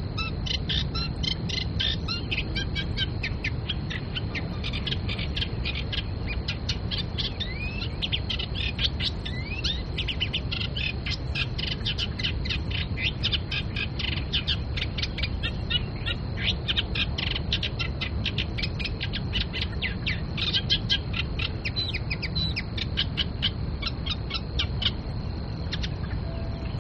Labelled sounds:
Eurasian Reed Warbler (Acrocephalus scirpaceus)
- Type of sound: song